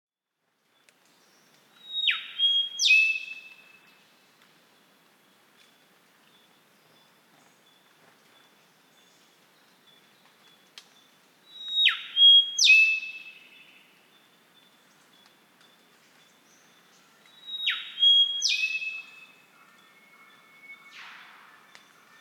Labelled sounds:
Olive Whistler (Pachycephala olivacea)
- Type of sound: song
- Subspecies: macphersoniana
- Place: Werrikimbe National Park, Australia
- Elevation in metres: 1100
- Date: 2016-07-18 07:30